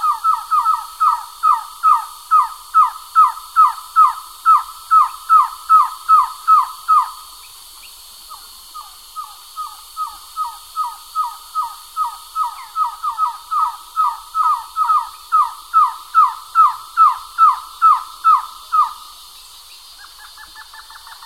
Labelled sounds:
Green-backed Trogon (Trogon viridis)
- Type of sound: song